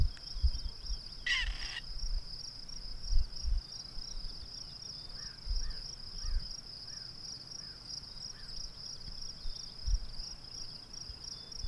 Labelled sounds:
Grey Partridge (Perdix perdix)
- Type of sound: call
- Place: Kevin Rim, Toole County, Montana, United States
- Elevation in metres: 1200
- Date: 2015-06-06 06:24